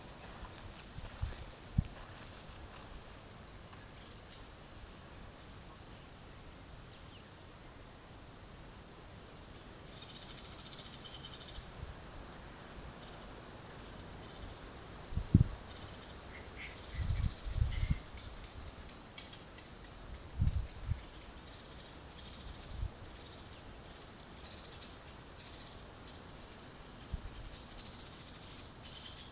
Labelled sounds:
African Pygmy Kingfisher (Ispidina picta)
- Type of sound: call
- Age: adult
- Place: University Campus, Maiduguri, Borno, Nigeria
- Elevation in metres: 340
- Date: 2021-07-07 16:00
- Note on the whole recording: Wooded area adjacent to open savanna farmland with scattered trees and shrubs